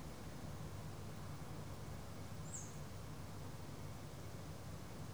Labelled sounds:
Hawfinch (Coccothraustes coccothraustes)
- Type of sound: call, flight call, nocturnal flight call
- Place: Arrondissement de la Rochelle (near Saint-Xandre), Charente-Maritime, Nouvelle-Aquitaine, France
- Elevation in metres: 20
- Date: 2023-10-22 23:27